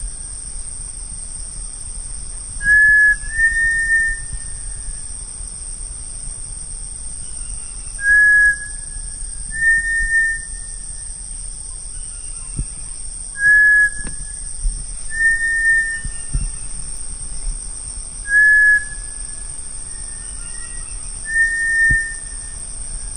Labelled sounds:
Cinereous Tinamou (Crypturellus cinereus)
- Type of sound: song